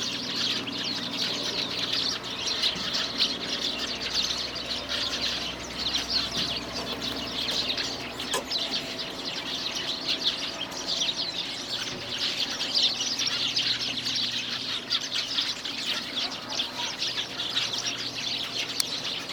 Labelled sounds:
Eurasian Tree Sparrow (Passer montanus)